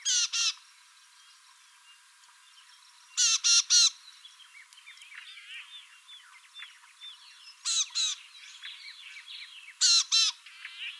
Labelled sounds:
Rattling Cisticola (Cisticola chiniana)
- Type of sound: call
- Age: adult
- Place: City of Matlosana, Southern DC, North West, South Africa
- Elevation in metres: 1500
- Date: 2020-10-03 07:30
- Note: Calling from between thorn trees along gravel road